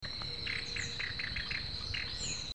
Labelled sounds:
Ochre-faced Tody-Flycatcher (Poecilotriccus plumbeiceps)
- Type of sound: song?
- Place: Paraje María Soledad, Dpto Gral Belgrano, Misiones, Argentina
- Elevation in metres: 320
- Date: 2006-10-18 06:00
- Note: This song had been sent to the data base as of Campsiempis flaveolus, which was a mistake